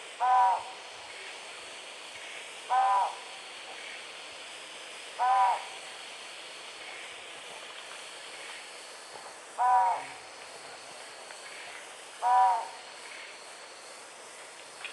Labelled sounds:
Broad-billed Motmot (Electron platyrhynchum)